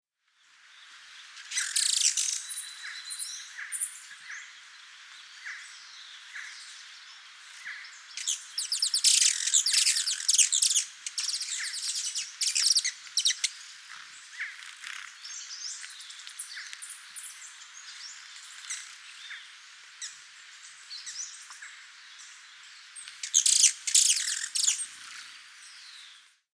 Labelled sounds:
Fiery-throated Hummingbird (Panterpe insignis)
- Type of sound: call
- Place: Mirador de Quetzales, km70 Cerro de la Muerte, San José, Costa Rica
- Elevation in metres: 2750
- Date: 2010-03-17 15:10